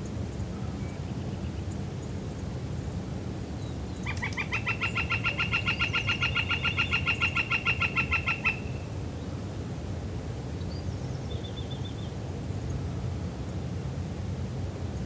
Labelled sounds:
Northern Flicker (Colaptes auratus)
- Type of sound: call